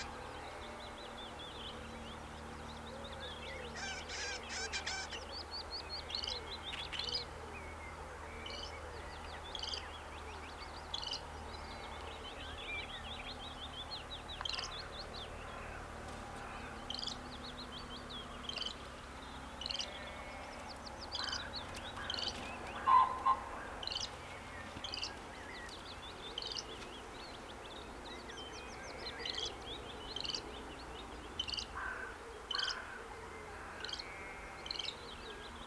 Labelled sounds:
Great Grey Shrike (Lanius excubitor)